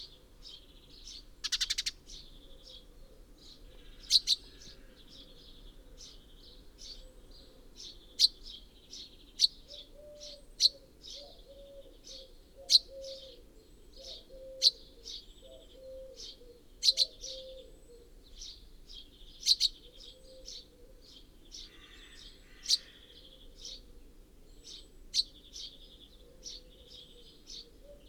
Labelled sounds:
Eurasian Tree Sparrow (Passer montanus)
- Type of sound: call
- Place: Ryedale District (near Helperthorpe), North Yorkshire, England, United Kingdom
- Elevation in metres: 80
- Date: 2014-07-14 05:10